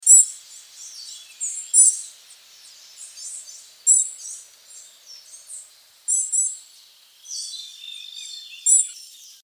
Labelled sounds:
Black-headed Tanager (Stilpnia cyanoptera)
- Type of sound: call
- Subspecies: cyanoptera
- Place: lower Ocumare Road, Henri Pittier NP, Venezuela
- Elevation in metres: 800
- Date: 2009-03-04